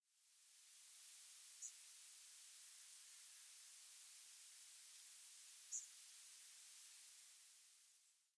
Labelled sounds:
Spotted Flycatcher (Muscicapa striata)
- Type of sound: flight call
- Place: Veluwe (near Rheden), Rheden, Gelderland, Netherlands
- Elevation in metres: 70
- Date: 2022-08-29 08:00
- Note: I cut out all other calls. I also cut the "in between time" of 20 seconds short